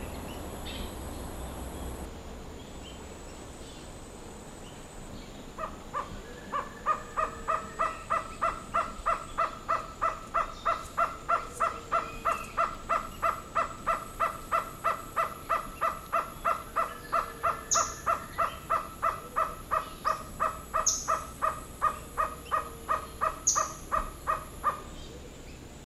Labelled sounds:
Slaty-tailed Trogon (Trogon massena)
- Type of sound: song